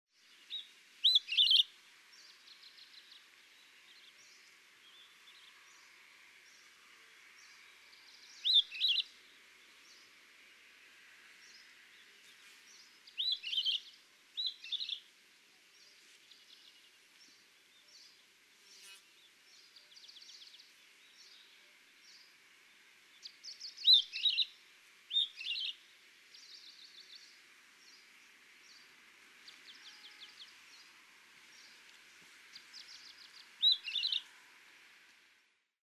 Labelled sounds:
Streaked Rosefinch (Carpodacus rubicilloides)
- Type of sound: song
- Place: Beishan National Forest Park, Qinghai, China
- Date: 2019-07-06 09:00